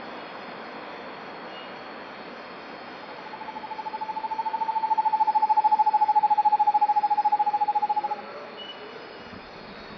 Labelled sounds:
Foothill Screech Owl (Megascops roraimae)
- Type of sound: song
- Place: Brownsweg, Brokopondo, Suriname
- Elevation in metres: 480
- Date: 2019-02-26 00:00
- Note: We didn't use playback, but apparently another group had been taping for vermiculated screech-owl half an hour before we checked the area. So probably this owl was activated by that playback, although the other birders didn't found or hear any vermiculated screech-owl